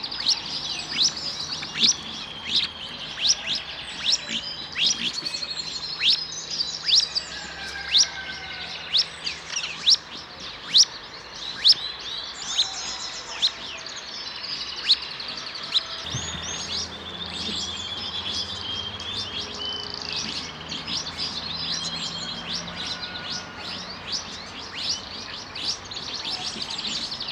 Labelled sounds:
Mandarin Duck (Aix galericulata)
- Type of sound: alarm call, call
- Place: La Celle-les-Bordes, Yvelines, Île-de-France, France
- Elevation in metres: 130
- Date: 2020-01-25 13:00